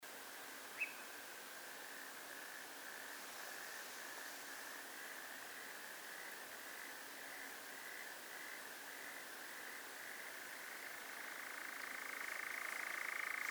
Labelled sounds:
European Nightjar (Caprimulgus europaeus)
- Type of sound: song
- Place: Egmond-Binnen, Bergen, Noord-Holland, Netherlands
- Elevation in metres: 20
- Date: 2019-06-17 23:43
- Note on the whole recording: With lots of natterjack toads Epidalea calamita in the background